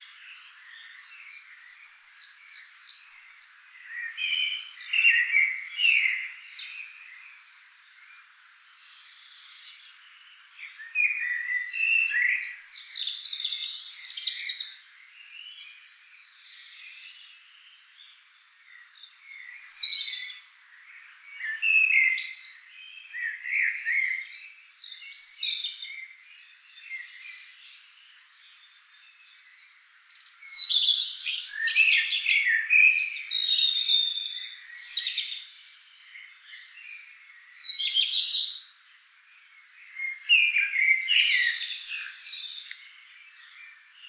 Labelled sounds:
Common Redstart (Phoenicurus phoenicurus)
- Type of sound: imitation, song
- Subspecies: phoenicurus
- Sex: male
- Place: Berlin, Berlin, Germany
- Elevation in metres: 50
- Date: 2014-05-19 17:00
- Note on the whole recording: Recorded with HTC One smartphone with WildSpectra Mobile Pro app and Edutige ESM-010 smartphone mini-microphone. Works excellent for spontaneous recordings in the field. Male attracts female sitting close by by song with imitations of Common Swift, Robin, calls of Treecreeper and Blackbird